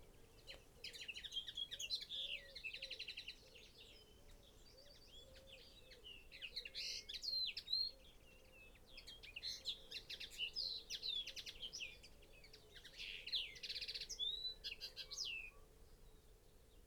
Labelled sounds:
Common Linnet (Linaria cannabina)
- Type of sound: song